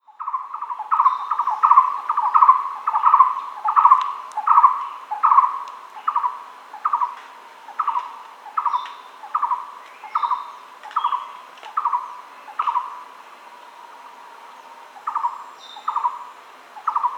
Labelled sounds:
Blue-throated Barbet (Psilopogon asiaticus)
- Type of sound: song
- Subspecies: davisoni
- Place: Phu Chi Dao, Wiang Kaen District, Chiang Rai, Thailand
- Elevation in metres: 1400
- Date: 2023-02-19 15:37